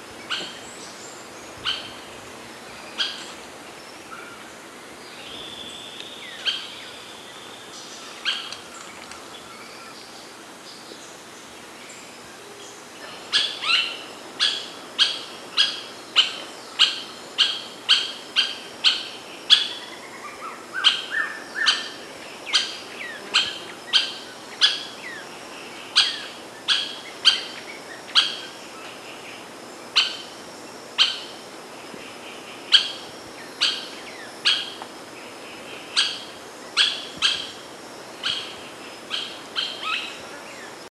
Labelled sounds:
Pernambuco Foliage-gleaner (Automolus lammi)
- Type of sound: call